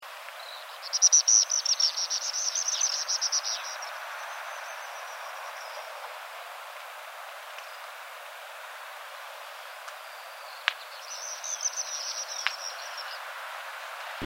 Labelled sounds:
Andean Swift (Aeronautes andecolus)
- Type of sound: call
- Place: Tucuman, along road between Tafi del Valle and Ruinas de Quilmes, Argentina
- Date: 2008-12-18
- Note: windy